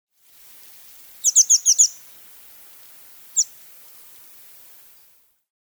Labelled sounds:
Buff-bellied Pipit (Anthus rubescens)
- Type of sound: flight call
- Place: Tijuana Slough NWR, trail from south end of 5th street, Imperial Beach, California, United States
- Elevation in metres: 0
- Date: 2020-12-07 09:04
- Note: one took flight from fence